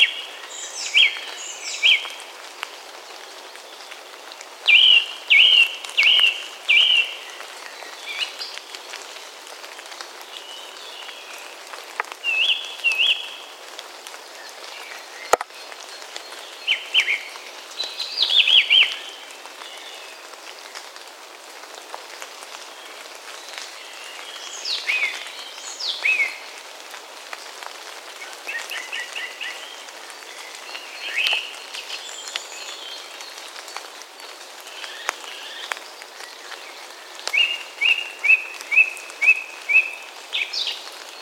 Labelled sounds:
Song Thrush (Turdus philomelos)
- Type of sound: song